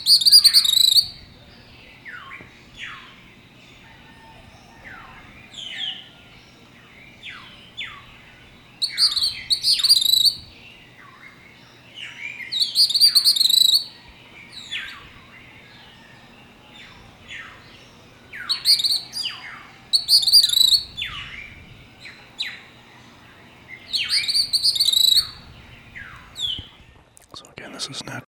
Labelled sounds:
Grey Kingbird (Tyrannus dominicensis)